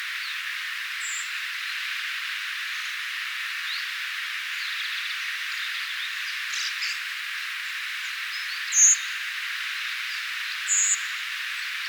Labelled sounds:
Eyebrowed Thrush (Turdus obscurus)
- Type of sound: call
- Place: Baikal Ringing Station, Tankhoy, Irkutsk, Russian Federation
- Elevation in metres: 440
- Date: 2018-05-18 06:57